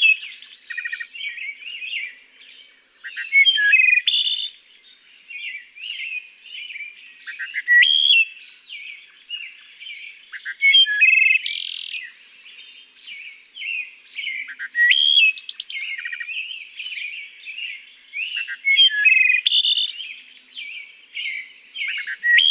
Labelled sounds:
Wood Thrush (Hylocichla mustelina)
- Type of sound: dawn song